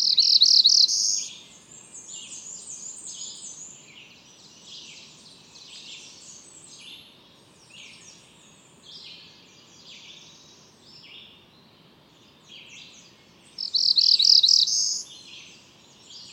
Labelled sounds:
Cerulean Warbler (Setophaga cerulea)
- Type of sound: song